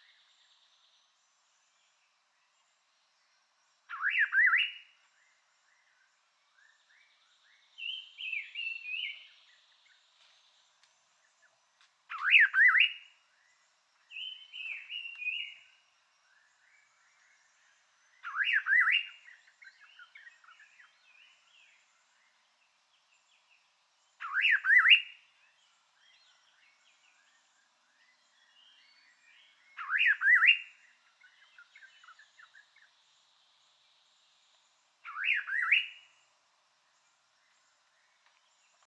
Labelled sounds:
Malayan Laughingthrush (Trochalopteron peninsulae)
- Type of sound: song